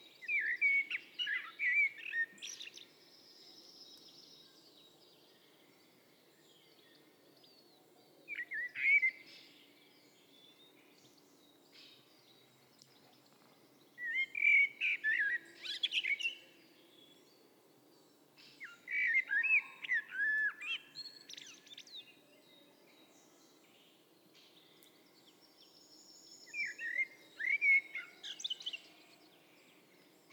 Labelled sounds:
Common Blackbird (Turdus merula)
- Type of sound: song